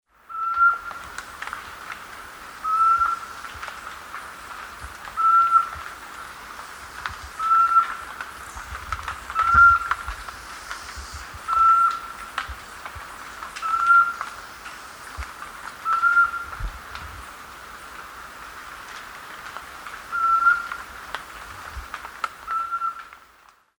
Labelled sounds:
White-faced Nunbird (Hapaloptila castanea)
- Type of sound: song
- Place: Napo: 'Cabañas San Isidro', 1-2 km SW Cosanga, Ecuador
- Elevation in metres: 1950